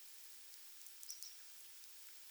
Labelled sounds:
Eurasian Coot (Fulica atra)
- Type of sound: nocturnal flight call
- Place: Nyköping Municipality, Södermanlands län, Sweden
- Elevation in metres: 30
- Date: 2020-07-21 01:56
- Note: Longer version XC702150